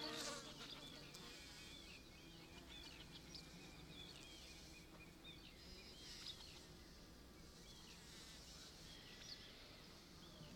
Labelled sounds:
Arctic Tern (Sterna paradisaea)